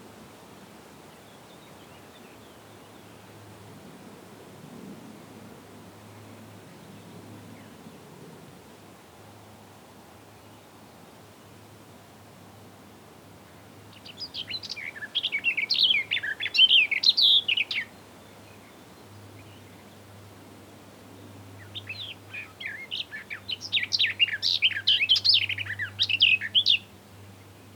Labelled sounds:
Garden Warbler (Sylvia borin)
- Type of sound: song